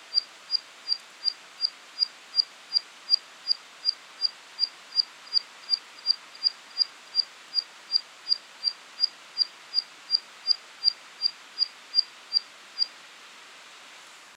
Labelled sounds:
Neddicky (Cisticola fulvicapilla)
- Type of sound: song